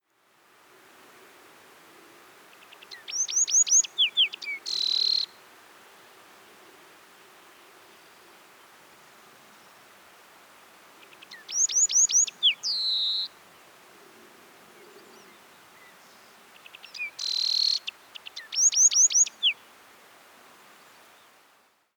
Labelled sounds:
Grass Wren (Cistothorus platensis)
- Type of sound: song
- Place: Distrito Metropolitano de Quito, Pichincha, Ecuador
- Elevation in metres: 4000
- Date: 2015-02-18 10:00